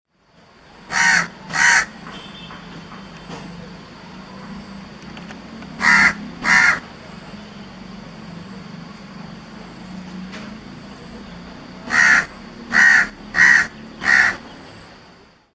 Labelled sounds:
House Crow (Corvus splendens)
- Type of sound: call
- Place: Shivapuri Nagarjun National Park, just inside the gate, Nepal
- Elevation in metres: 1700
- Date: 2015-05-08 08:00